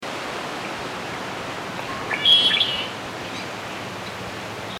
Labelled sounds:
Red-winged Blackbird (Agelaius phoeniceus)
- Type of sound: call
- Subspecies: richmondi
- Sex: male
- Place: Los Chiles, Provincia de Alajuela, Costa Rica
- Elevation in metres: 50
- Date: 2019-07-18 07:00